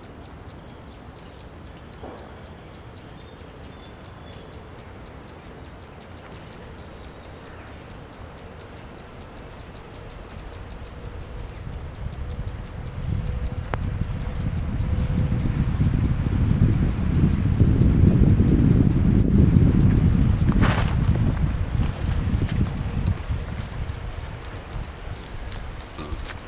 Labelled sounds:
Cinnamon Hummingbird (Amazilia rutila)
- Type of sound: call